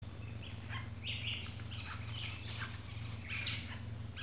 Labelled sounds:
Yucatan Woodpecker (Melanerpes pygmaeus)
- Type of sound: call
- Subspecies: tysoni
- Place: El Bight, Guanaja, Bay Islands, Honduras
- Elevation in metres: 30
- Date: 2017-02-16 10:00
- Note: Choup call used in territorial display. Also a three note call of another individual to be heard in the background. Choup call starts at 1sec. and is the low pitched one